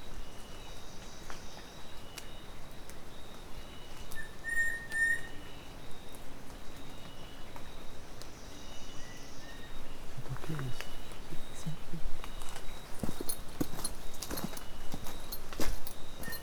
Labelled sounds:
Yellow-breasted Antpitta (Grallaria flavotincta)
- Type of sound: song